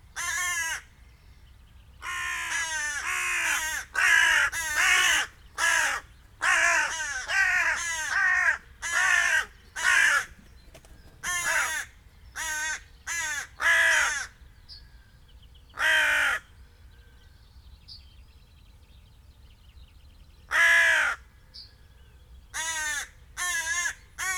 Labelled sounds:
Carrion Crow (Corvus corone)